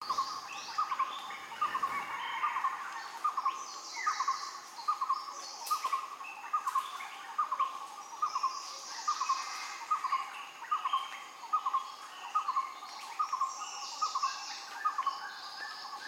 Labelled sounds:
Moustached Barbet (Psilopogon incognitus)
- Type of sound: song
- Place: Khao Yai NP, Thailand
- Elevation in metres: 750
- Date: 2023-03-16 06:30